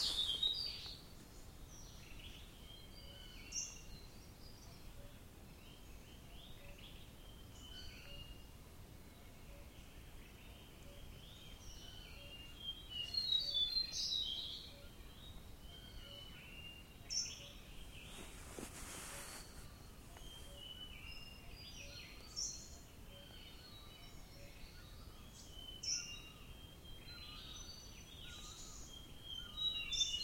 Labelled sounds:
Lesser Shortwing (Brachypteryx leucophris)
- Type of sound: song